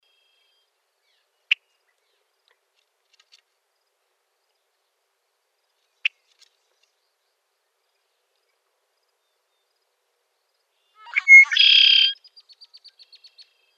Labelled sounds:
Red-winged Blackbird (Agelaius phoeniceus)
- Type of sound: call, song
- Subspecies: arctolegus
- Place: Old Post No. 43 (near Fir Mountain), Division No. 3, Saskatchewan, Canada
- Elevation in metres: 850
- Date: 2014-06-07 19:50
- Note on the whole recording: male singing from an exposed perch, moving to a new perch, shifting to female calls interval shortened at 2:47